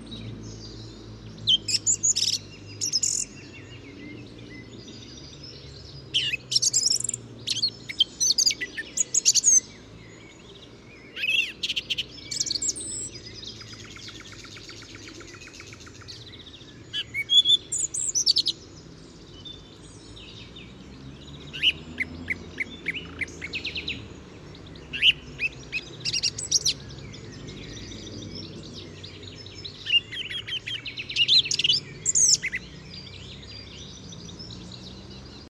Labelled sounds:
Song Thrush (Turdus philomelos)
- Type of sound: song